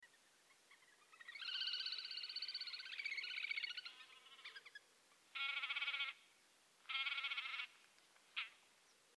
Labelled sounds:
Great Crested Grebe (Podiceps cristatus)
- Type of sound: call
- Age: adult
- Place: Hengsha Island, Shanghai, Chongming, China
- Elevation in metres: 0
- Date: 2019-04-11 9:14